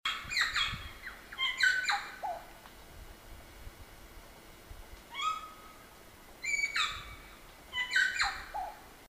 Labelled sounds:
Belford's Melidectes (Melidectes belfordi)
- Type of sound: call
- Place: Kumul Lodge, Enga province, Papua New Guinea
- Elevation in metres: 2750
- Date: 2009-08-07 18:30